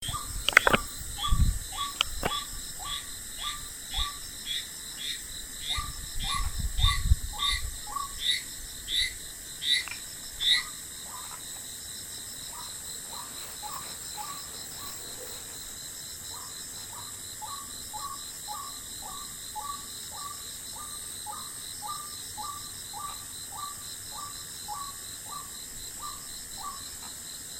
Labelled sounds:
White-breasted Waterhen (Amaurornis phoenicurus)
- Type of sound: call
- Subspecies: phoenicurus
- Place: Okuma Area Okinawa, Japan
- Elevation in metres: 50
- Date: 2013-06-05 09:30